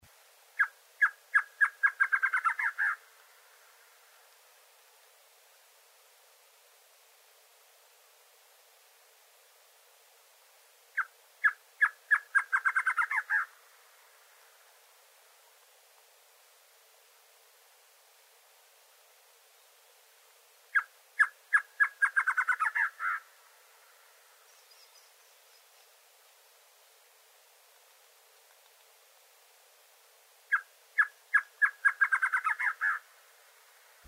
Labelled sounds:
Silvery-cheeked Antshrike (Sakesphorus cristatus)
- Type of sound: song
- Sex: male
- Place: Novo Horizonte, Ourolândia, Bahia, Brazil
- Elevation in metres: 600
- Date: 2015-06-03 07:30